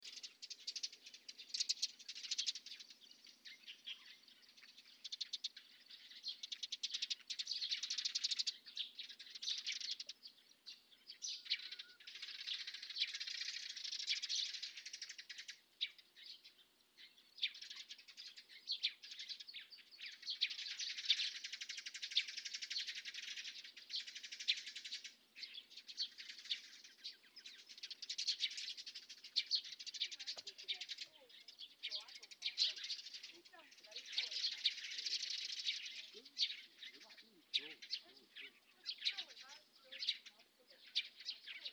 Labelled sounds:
Eurasian Tree Sparrow (Passer montanus)
- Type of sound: call
- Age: adult
- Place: Hengsha Island, Shanghai, Chongming, China
- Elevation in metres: 0
- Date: 2019-04-23 8:09